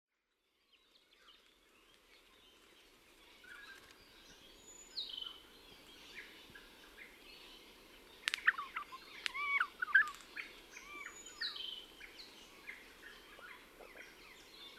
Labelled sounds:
Regent Honeyeater (Anthochaera phrygia)
- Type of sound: call, song
- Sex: male
- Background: Noisy Friarbird (Philemon corniculatus)
- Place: Neranie Road Bungwahl, Great Lakes Council, New South Wales, Australia
- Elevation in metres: 10
- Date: 2019-07-12 12:52
- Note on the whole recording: Male bird perching on branch mid-canopy Angophora and Banksia serrata, calling, occasionally sallying and gleaning insects. With group of 4-6 birds, mixed stages, sexes